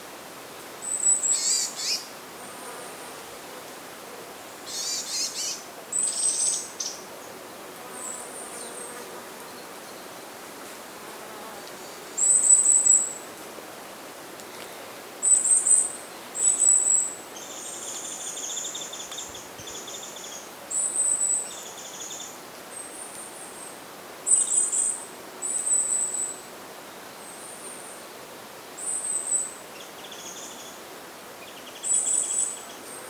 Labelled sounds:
Japanese Tit (Parus minor)
- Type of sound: call
- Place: Shizen Kansatsu No Mori, Amami, Kagoshima, Japan
- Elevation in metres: 200
- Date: 2018-05-18 09:32